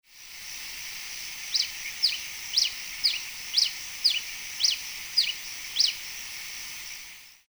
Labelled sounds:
Red Pileated Finch (Coryphospingus cucullatus)
- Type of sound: song
- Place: Fazenda das Araras, Ruta Transpantaneira, Pocone, Mato Grosso, Brazil
- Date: 1993-01-20